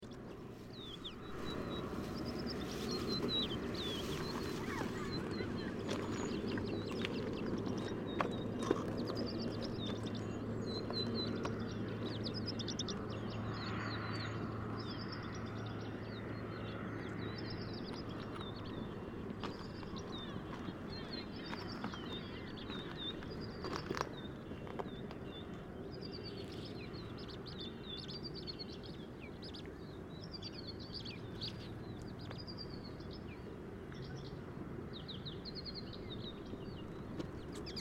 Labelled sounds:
Rufous-capped Lark (Calandrella eremica)
- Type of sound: song
- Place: Al Habala, Ohd Rofida, Aseer Province, Saudi Arabia
- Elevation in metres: 2400
- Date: 2022-08-17 16:00